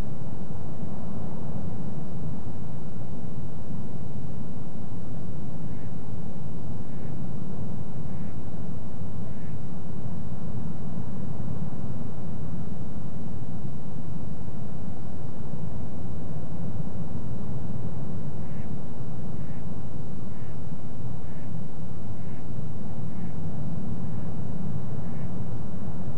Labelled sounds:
Mallard (Anas platyrhynchos)
- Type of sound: nocturnal flight call